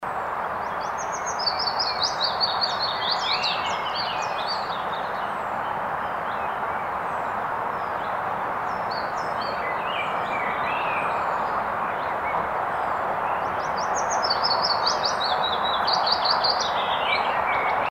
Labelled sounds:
Willow Warbler (Phylloscopus trochilus)
- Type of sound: song
- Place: Pentland Hills, Edinburgh, Scotland, United Kingdom
- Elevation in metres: 220
- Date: 2013-05-10 09:30